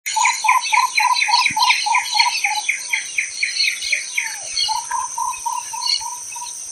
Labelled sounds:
Green Ibis (Mesembrinibis cayennensis)
- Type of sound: song
- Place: Santa Rita do Novo Destino, Goiás, Chácara Jayrson, Brazil
- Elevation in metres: 500
- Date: 2018-11-16 7:45